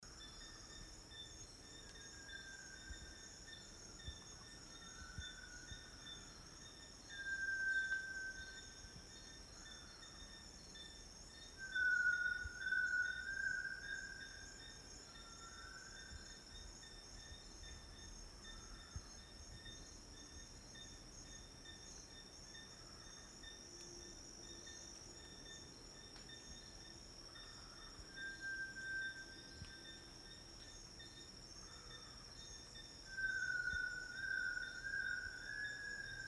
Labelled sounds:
Variegated Tinamou (Crypturellus variegatus)
- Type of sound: song
- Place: União Biological Reserve, Casimiro de Abreu / Rio das Ostras, Rio de Janeiro, Brazil
- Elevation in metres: 50
- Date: 2014-07-03 16:55